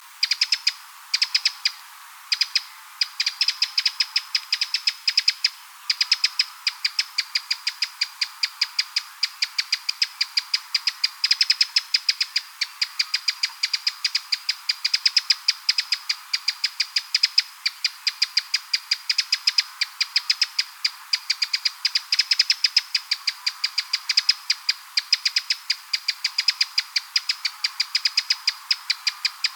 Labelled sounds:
Eurasian Wren (Troglodytes troglodytes)
- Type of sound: alarm call
- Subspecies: troglodytes
- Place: Lieberoser Heide, Germany
- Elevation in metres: 60
- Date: 2015-04-02 19:26
- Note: excited alarm call series in reaction to playback of pygmy owl calls